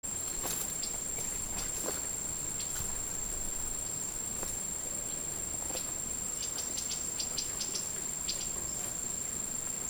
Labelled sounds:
Common Redstart (Phoenicurus phoenicurus)
- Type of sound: alarm call
- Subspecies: samamisicus
- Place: Abchasia, Pizunda, Georgia
- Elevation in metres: 80
- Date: 2014-08-20 16:30